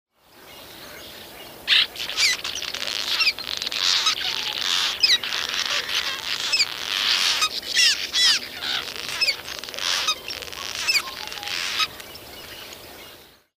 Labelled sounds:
American Cliff Swallow (Petrochelidon pyrrhonota)
- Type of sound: call
- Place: Cheyenne Bottoms, Barton County, Kansas, United States
- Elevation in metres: 550
- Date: 2015-05-24 15:02
- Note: aggressively mating pair on ground, surrounded by Bank Swallows (Sand Martins) picking up mud on dirt road